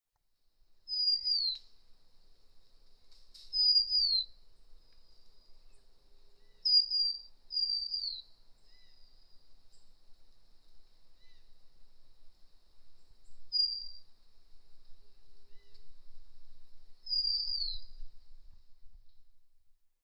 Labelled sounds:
Scrub Euphonia (Euphonia affinis)
- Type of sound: call
- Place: San Luis Aguacayo, Cuscatlan, El Salvador
- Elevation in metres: 440
- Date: 2013-02-21
- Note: Amplified recording. Recorded at San Luis Aguacayo